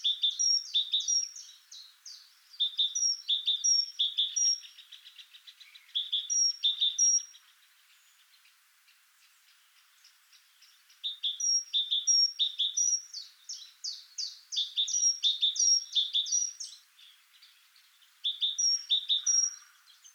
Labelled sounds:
Great Tit (Parus major)